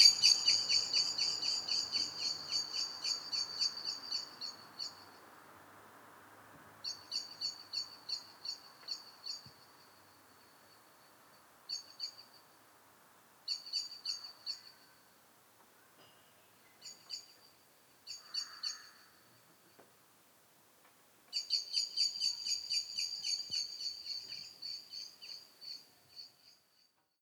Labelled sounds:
Common Blackbird (Turdus merula)